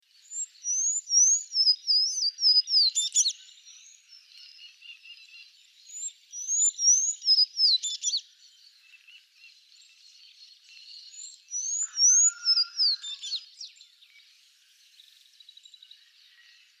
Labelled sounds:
Sayaca Tanager (Thraupis sayaca)
- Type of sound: song
- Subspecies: obscura
- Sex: male
- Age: adult
- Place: Reserva Paraba Frente Roja (Armonia), Departamento de Cochabamba, Bolivia
- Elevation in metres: 1500
- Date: 2021-11-20 05:53